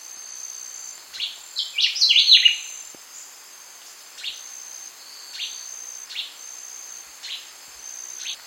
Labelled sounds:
Russet-capped Tesia (Tesia everetti)
- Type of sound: call, song
- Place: Golo Lusang, Flores, Indonesia
- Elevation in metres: 1100
- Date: 2015-07-16 10:30